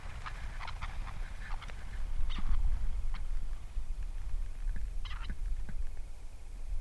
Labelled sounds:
Grey Partridge (Perdix perdix)
- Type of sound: call
- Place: Val Marie No. 17 (near Val Marie), Division No. 4, Saskatchewan, Canada
- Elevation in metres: 800
- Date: 2016-09-04 19:58